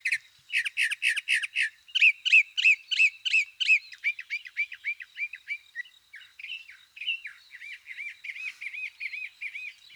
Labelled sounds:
Northern Mockingbird (Mimus polyglottos)
- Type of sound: song
- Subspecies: polyglottos
- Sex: male
- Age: adult
- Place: San Pablo Etla, San Pablo Etla, Oaxaca, Mexico
- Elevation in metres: 1700
- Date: 2021-07-11 08:00